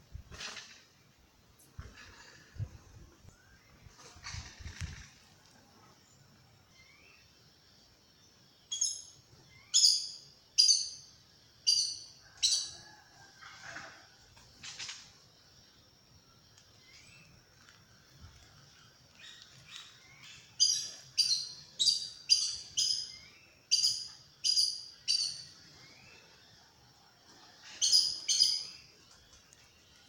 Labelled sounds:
Collared Aracari (Pteroglossus torquatus)
- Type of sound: call, song
- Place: El Valle de Antón, Coclé Province, Panama
- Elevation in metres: 600
- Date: 2020-11-22 08:38
- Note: Rattling call and typical song are presented here